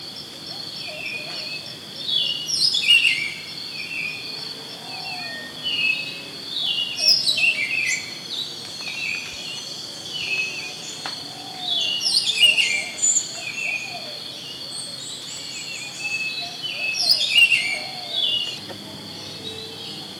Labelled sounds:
Buff-throated Saltator (Saltator maximus)
- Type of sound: song
- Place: Finca Monteverde at Olinda II, Merida, Venezuela
- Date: 2000-07-26 06:30
- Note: ID certainty 90%. (Archiv. tape 112 side B track 8 seq. B)